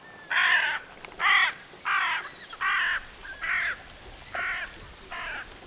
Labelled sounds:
Hooded Crow (Corvus cornix)
- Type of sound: call
- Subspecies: cornix
- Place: Vác, Vác District, Pest County, Hungary
- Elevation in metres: 100
- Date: 2012-02-12 10:30
- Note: Not modified. On the ice-covered bank of the river Danube